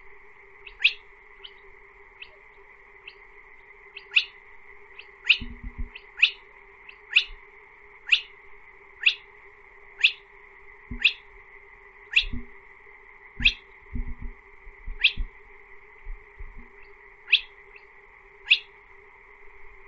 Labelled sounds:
Spotted Crake (Porzana porzana)
- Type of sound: song